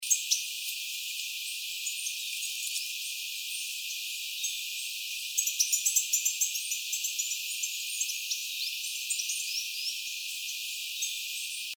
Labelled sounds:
White-winged Tanager (Piranga leucoptera)
- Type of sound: call
- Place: Pava Negra Nature Reserve - Florencia, Caquetá., Colombia
- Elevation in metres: 1400
- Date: 2020-12-26 09:30